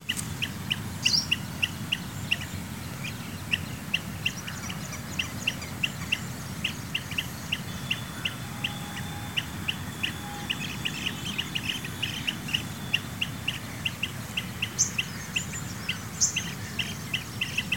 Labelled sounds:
Blue-tailed Bee-eater (Merops philippinus)
- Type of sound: alarm call, call
- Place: Chennai, Kanchipuram, Tamil Nadu, India
- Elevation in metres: 0
- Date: 2020-08-01 09:30